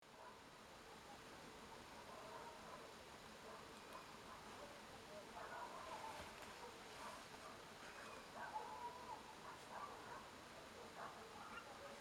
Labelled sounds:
Long-eared Owl (Asio otus)
- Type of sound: call
- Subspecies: otus
- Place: Toky, Pidvolochys'kyi district, Ternopil's'ka oblast, Ukraine
- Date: 2022-06-16 22:11